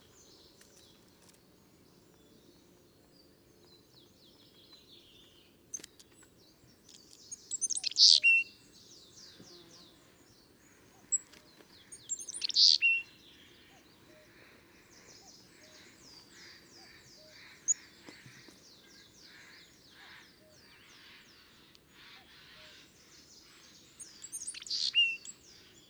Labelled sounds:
Willow Tit (Poecile montanus)